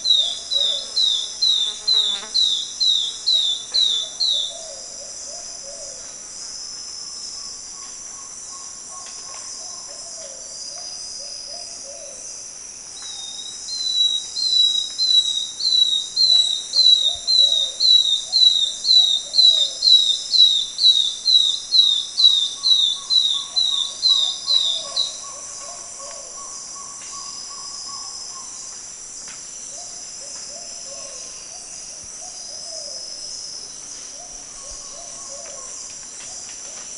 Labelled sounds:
Rufous-bellied Antwren (Isleria guttata)
- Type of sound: song